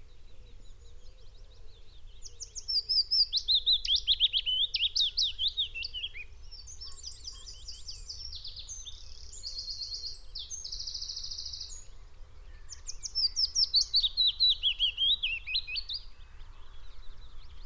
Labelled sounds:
Willow Warbler (Phylloscopus trochilus)
- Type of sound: song